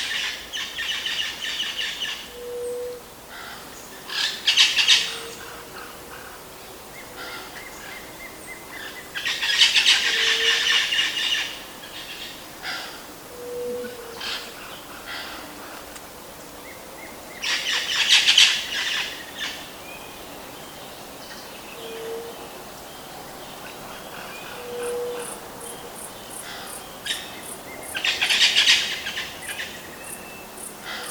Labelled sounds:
Scaly-headed Parrot (Pionus maximiliani)
- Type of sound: song